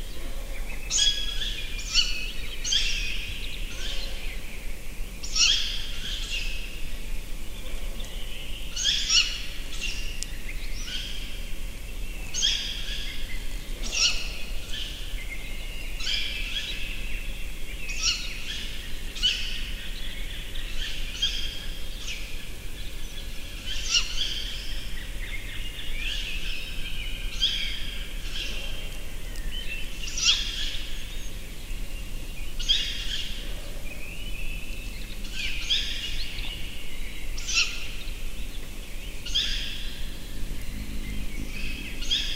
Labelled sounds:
Ural Owl (Strix uralensis)
- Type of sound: begging call